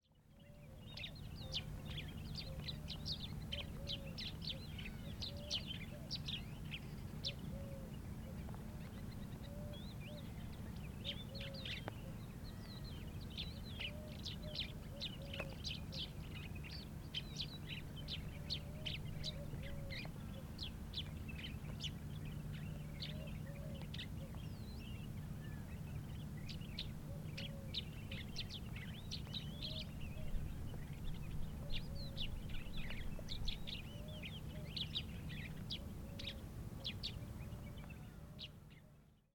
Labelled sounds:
Yellow-throated Sparrow (Gymnoris xanthocollis)
- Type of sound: call
- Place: Lulu Island, Abu Dhabi, United Arab Emirates
- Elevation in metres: 0
- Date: 2020-10-31 09:00